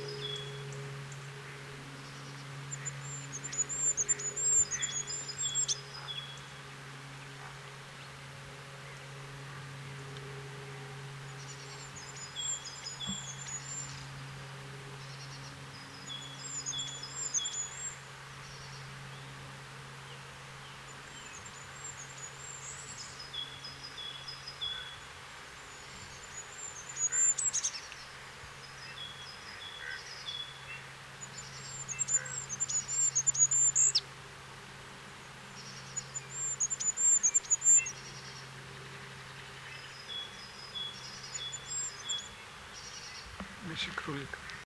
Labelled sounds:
Goldcrest (Regulus regulus)
- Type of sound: song